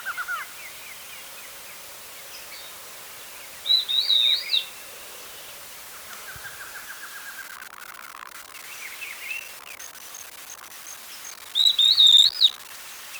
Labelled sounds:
Stripe-backed Antbird (Myrmorchilus strigilatus)
- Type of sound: song